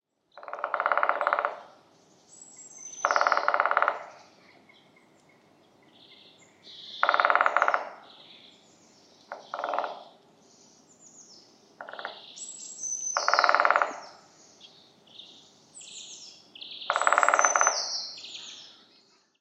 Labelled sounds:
Lesser Spotted Woodpecker (Dryobates minor)
- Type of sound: drumming
- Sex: female
- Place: Baggböle, Umeå, Västerbottens län, Sweden
- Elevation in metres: 10
- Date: 2024-03-03 08:00